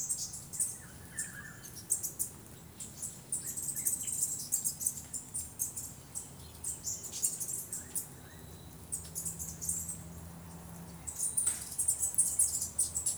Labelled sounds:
Brown Thornbill (Acanthiza pusilla)
- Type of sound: alarm call, call, song
- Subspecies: pusilla
- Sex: male
- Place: Faulconbridge, Blue Mountains City Council, New South Wales, Australia
- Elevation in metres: 480
- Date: 2018-12-13 07:00
- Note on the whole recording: Subjects making lots of alarm calls; also song at 5:25, got close in an angophora costata next to the deck. Menura novaehollandiae from start. Pied currawongs 0:30, olive-backed oriole 0:40, sacred kingfisher 0:50, Alisterus scapularis 1:00 & 5:05, spotted pardalote 3:20+, red wattlebird 3:48, grey butcherbird 3:55+, eastern yellow robin contact calls 4:08, Cacatua galerita (flight calls) 4:45, 5:30, 5:55; satin bowerbird 5:10, magpie 7:02, crimson rosella 7:05